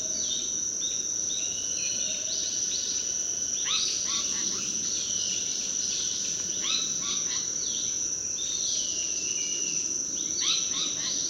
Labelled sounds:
Japanese Paradise Flycatcher (Terpsiphone atrocaudata)